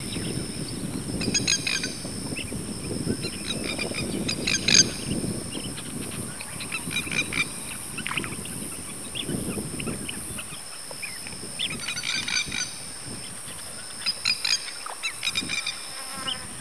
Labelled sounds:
Masked Lapwing (Vanellus miles)
- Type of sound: call
- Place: Wayau, Indonesia
- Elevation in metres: 3
- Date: 2019-08-29 09:33